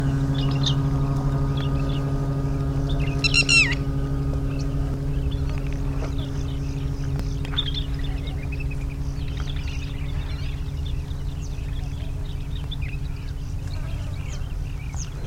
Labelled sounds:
Red-wattled Lapwing (Vanellus indicus)
- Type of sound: call
- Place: Wamm Farms, Dibba Al Fujairah, Fujairah, United Arab Emirates
- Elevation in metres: 20
- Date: 2017-09-01 08:00